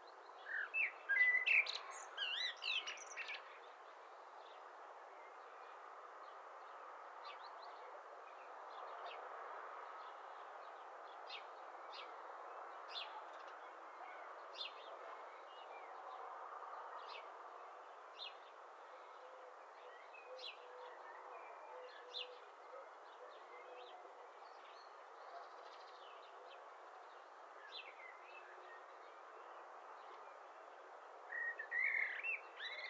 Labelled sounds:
Common Blackbird (Turdus merula)
- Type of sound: song